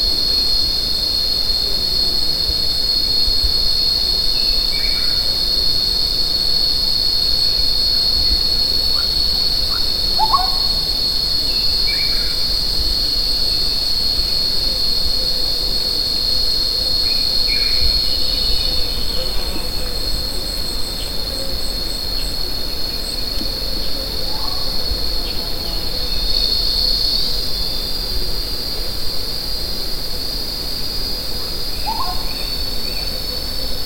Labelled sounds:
Black-headed Oriole (Oriolus larvatus)
- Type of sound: song